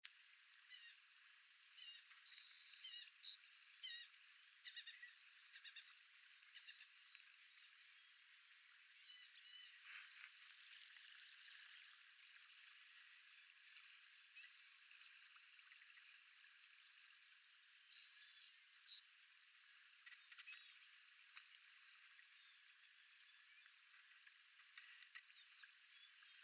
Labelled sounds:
Savannah Sparrow (Passerculus sandwichensis)
- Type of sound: song
- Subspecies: atratus
- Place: Guásimas, Guaymas, Sonora, Mexico
- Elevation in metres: 0
- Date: 2018-05-08 10:49
- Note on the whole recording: singing from 1 m salicornia clump along shrimp pond drainage channel; interval shortened at 3:09, after which singing from the ground on a dike, these songs in response to playback of one song of itself (listed above as natural because part of it is XC449266); individual no 2 recorded here, the 1st recording (the other is ); Large-billed (atratus)